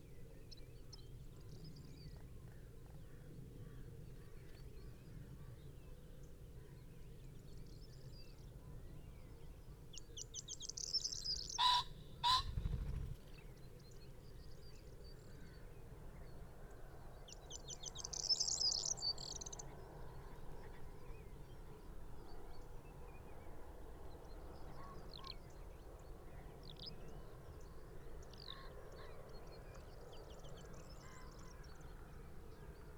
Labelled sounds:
Corn Bunting (Emberiza calandra)
- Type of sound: song